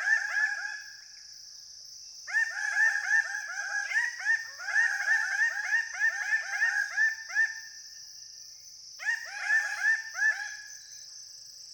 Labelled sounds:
Red Bird-of-paradise (Paradisaea rubra)
- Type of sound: song